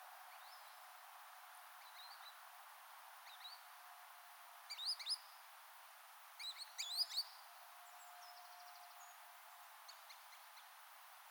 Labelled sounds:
Green Sandpiper (Tringa ochropus)
- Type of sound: agressive
- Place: Vijfhoek Diemen, Netherlands
- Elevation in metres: 0
- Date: 2018-09-03 09:30
- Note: aggressive interaction between two birds